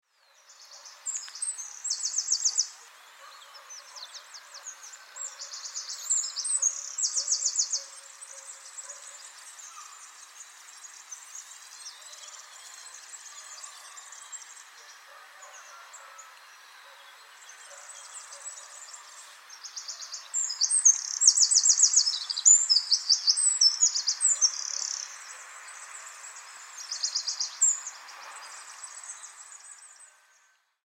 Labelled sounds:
Eurasian Wren (Troglodytes troglodytes)
- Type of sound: song
- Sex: male
- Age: adult
- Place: Salvador, Guimarães, Braga, Portugal
- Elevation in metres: 130
- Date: 2023-02-26 12:34